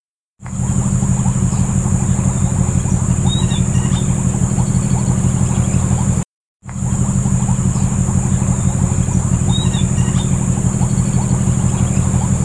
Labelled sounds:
Yellow-breasted Crake (Laterallus flaviventer)
- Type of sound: song
- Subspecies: flaviventer
- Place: Ammo Dump Ponds, Colon Province, Panama
- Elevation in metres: 50
- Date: 2016-12-14 08:00